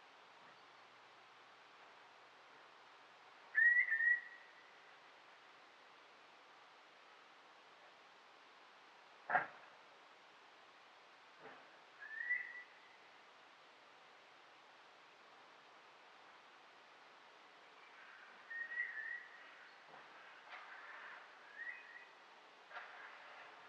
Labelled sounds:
Eurasian Curlew (Numenius arquata)
- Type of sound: flight call